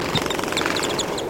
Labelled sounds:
Red Crossbill (Loxia curvirostra)
- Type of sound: alarm call
- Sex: female, male
- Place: Santa Rosa Spring, Santa Rosa Mountain, Riverside County, California, United States
- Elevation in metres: 2200
- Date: 2015-05-03 15:11
- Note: Possible alarm calls from two type 2 red crossbills as the birds flew obliquely toward the microphone after being flushed by a Cooper's hawk. I tracked the motion of the birds with the microphone and the sounds of the wing beats are also audible. The hawk was circling overhead about 30 meters above the ground when the birds left. Same birds as in XC239660 Habitat: north-facing slope with a spring, incense cedar, white fir, sugar pine, and Jeffrey pine. Equipment: Olympus LS-10, a Telinga 22 inch dish, and a Sennheiser ME62 microphone. Modifications to the file: cropped